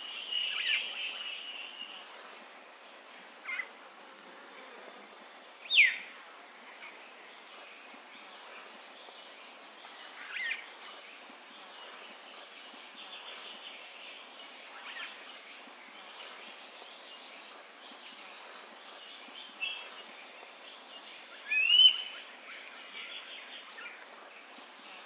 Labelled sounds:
Waller's Starling (Onychognathus walleri)